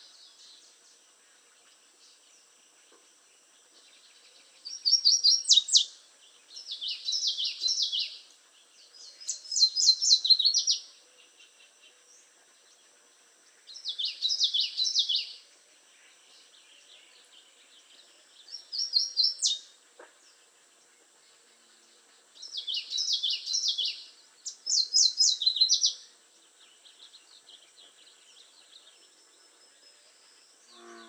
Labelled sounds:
American Yellow Warbler (Setophaga aestiva)
- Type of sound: song